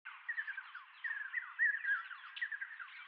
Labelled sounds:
Red-chested Cuckoo (Cuculus solitarius)
- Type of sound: song
- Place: Karatu, Arusha Region, Tanzania
- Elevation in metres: 1500
- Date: 2018-06-10 08:30